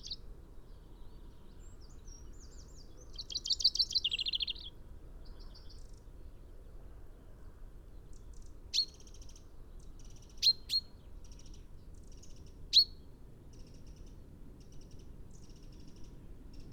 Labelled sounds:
Common Chaffinch (Fringilla coelebs)